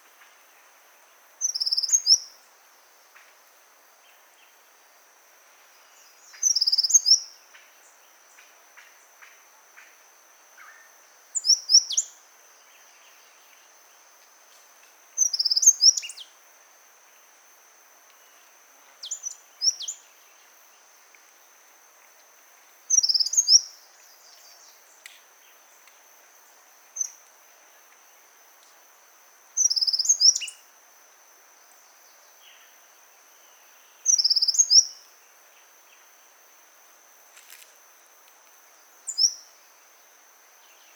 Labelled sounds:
White-winged Tanager (Piranga leucoptera)
- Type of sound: song